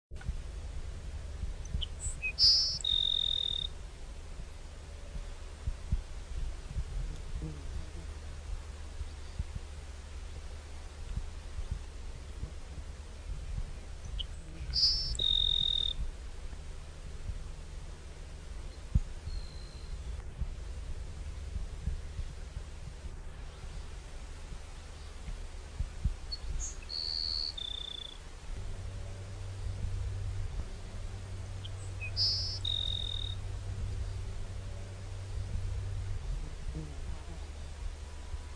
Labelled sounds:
Grassland Sparrow (Ammodramus humeralis)
- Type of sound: song
- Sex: male
- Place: Laguna Blanca, San Pedro, Paraguay
- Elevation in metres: 200
- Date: 2002-01-19 07:00
- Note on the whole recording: Songs of one perched grassland sparrow, presumably a male. Grassland and cerrado vegetation